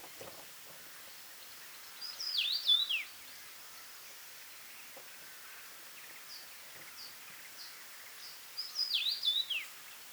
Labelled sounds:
Common Rosefinch (Carpodacus erythrinus)
- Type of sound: song